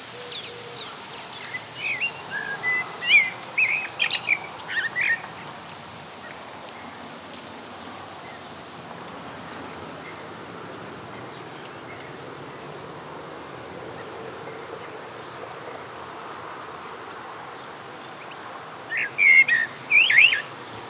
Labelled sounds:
Common Blackbird (Turdus merula)
- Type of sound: begging call, song
- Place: Santa Maria (near Tavira), Tavira, Faro, Portugal
- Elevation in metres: 10
- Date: 2019-05-10 18:17